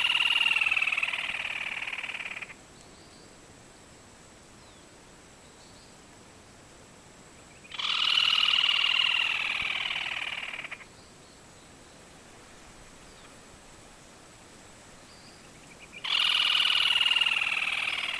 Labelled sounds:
Ruddy Crake (Laterallus ruber)
- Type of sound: song